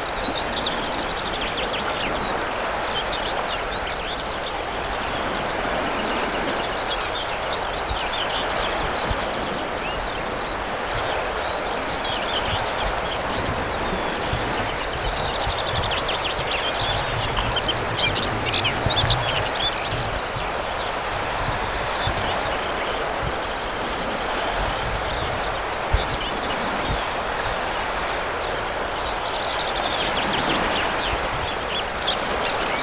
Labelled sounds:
Meadow Pipit (Anthus pratensis)
- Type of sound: call